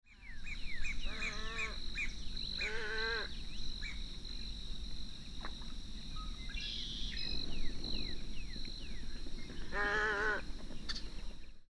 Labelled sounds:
Tricolored Heron (Egretta tricolor)
- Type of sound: call
- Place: Ochopee, Collier County, Florida, United States
- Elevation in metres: 0
- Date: 2022-02-26 06:35